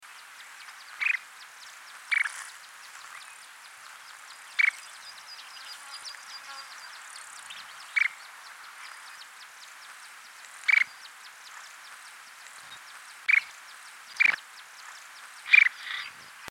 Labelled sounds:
White-fronted Plover (Charadrius marginatus)
- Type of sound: call
- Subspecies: arenaceus
- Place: Overberg DC, Overberg District Municipality, Western Cape, South Africa
- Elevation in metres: 10
- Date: 2019-11-18 12:39